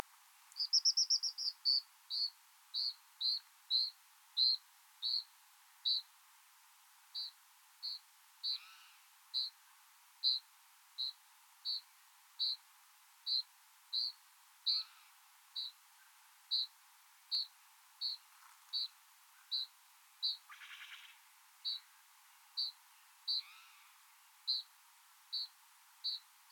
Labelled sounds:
Canyon Wren (Catherpes mexicanus)
- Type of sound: call
- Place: Hall Ranch, Boulder County, Colorado, United States
- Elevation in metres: 2000
- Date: 2007-03-18 10:00